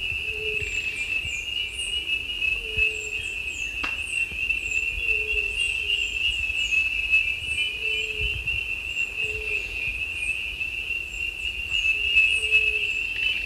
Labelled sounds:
Black-banded Woodcreeper (Dendrocolaptes picumnus)
- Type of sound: song